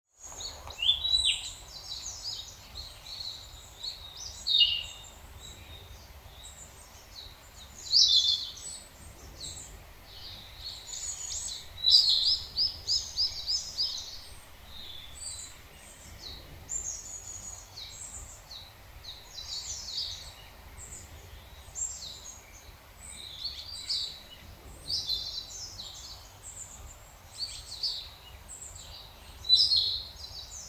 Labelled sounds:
Narcissus Flycatcher (Ficedula narcissina)
- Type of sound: song
- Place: Honshu (near Yamanakako), Minamitsuru District, Yamanashi, Japan
- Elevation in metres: 1000
- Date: 2019-06-22 05:30
- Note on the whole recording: Male; morning song